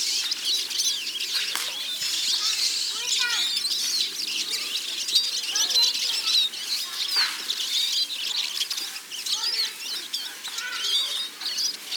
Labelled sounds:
Eurasian Siskin (Spinus spinus)